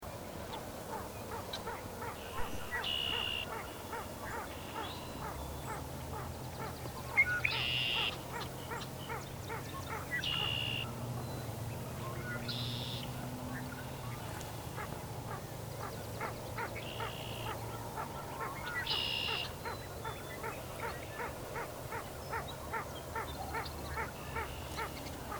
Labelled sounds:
Ring-necked Duck (Aythya collaris)
- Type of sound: call
- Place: Watts Flats WMA, Town of Harmony (near Ashville), Chautauqua County, New York, United States
- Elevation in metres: 440
- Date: 2016-06-16 08:40
- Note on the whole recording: Intervals between calls were shortened, no noise reduction was used. Flock was about 6 individuals